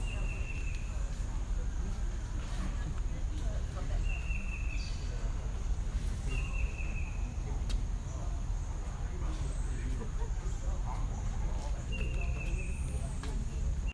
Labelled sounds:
Banded Bay Cuckoo (Cacomantis sonneratii)
- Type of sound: call
- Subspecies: sonneratii
- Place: Hindhede Nature Park, Singapore
- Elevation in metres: 50
- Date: 2021-11-04 07:30